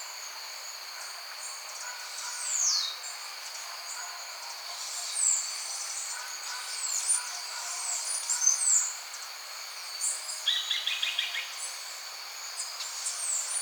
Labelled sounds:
Bananaquit (Coereba flaveola)
- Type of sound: song